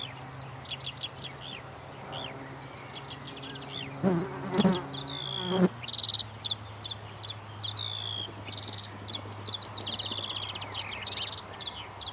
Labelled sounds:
Eurasian Skylark (Alauda arvensis)
- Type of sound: song